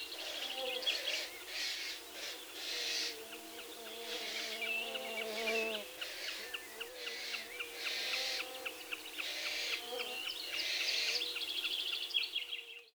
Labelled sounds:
Common Snipe (Gallinago gallinago)